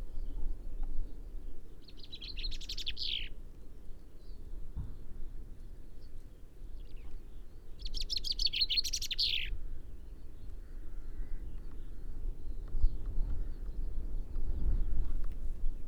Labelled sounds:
Common Chaffinch (Fringilla coelebs)
- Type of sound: song